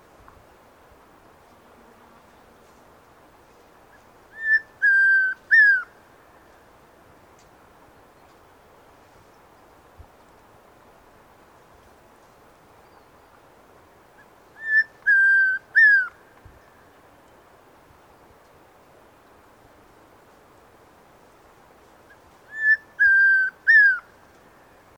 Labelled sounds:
Chestnut-crowned Antpitta (Grallaria ruficapilla)
- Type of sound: song